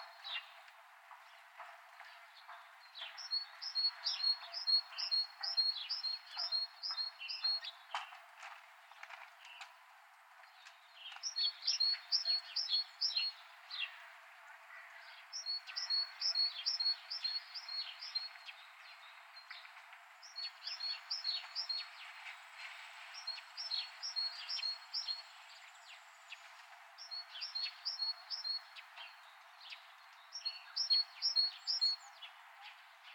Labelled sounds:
Great Tit (Parus major)
- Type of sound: song